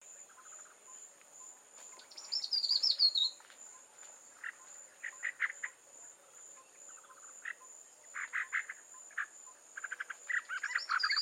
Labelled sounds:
Green Crombec (Sylvietta virens)
- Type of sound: song
- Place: Abrafo Forest, Ghana
- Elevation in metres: 170
- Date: 2022-12-31 07:30